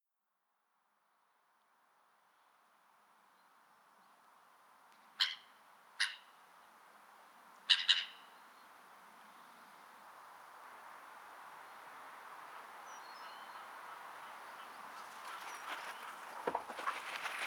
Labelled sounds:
Black-headed Gull (Chroicocephalus ridibundus)
- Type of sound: call
- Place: Arnhem, Arnhem, Gelderland, Netherlands
- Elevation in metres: 10
- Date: 2017-12-04 12:34
- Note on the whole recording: foraging on bread